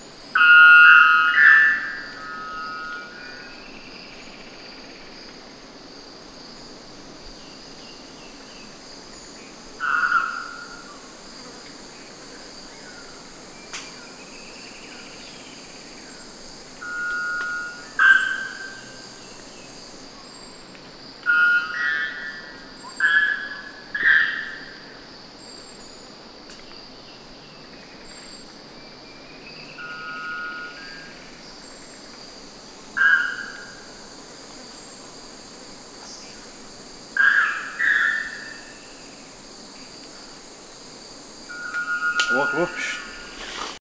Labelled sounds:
White Bellbird (Procnias albus)
- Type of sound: canto